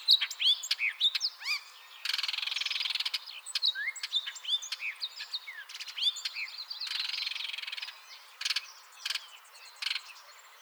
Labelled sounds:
Hooded Oriole (Icterus cucullatus)